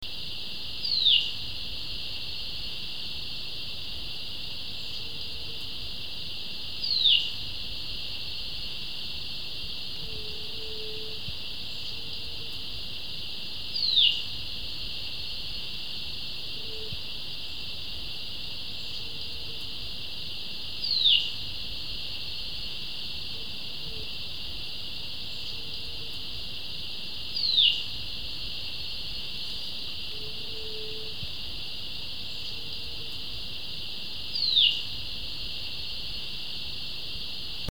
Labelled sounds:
Band-tailed Manakin (Pipra fasciicauda)
- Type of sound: call
- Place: Parque Estadual Mata dos Godoy, Londrina, Parana, Brazil
- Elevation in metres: 600
- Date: 2010-04-30 9:50
- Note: Single Male